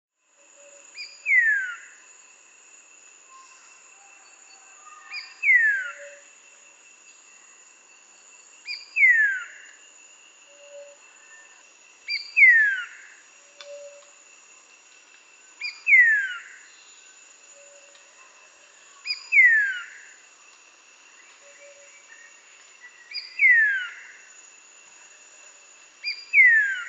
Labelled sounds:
Slate-colored Grosbeak (Saltator grossus)
- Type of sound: song
- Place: Mozeskreek area, W Suriname, Suriname
- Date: 2014-03-13 08:00